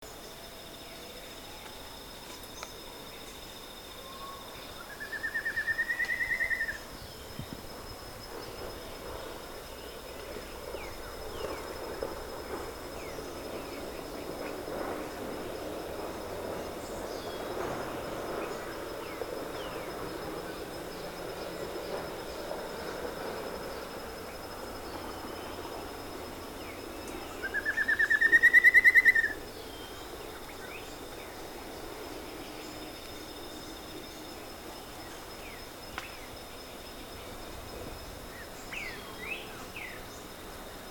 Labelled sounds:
Rusty-breasted Antpitta (Grallaricula ferrugineipectus)
- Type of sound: song
- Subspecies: rara
- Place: Laguna Tabacal, Colombia
- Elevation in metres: 1350
- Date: 2010-01-21 08:00
- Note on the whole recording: Sounds different to some of the other so-called subspecies. Altitude is approx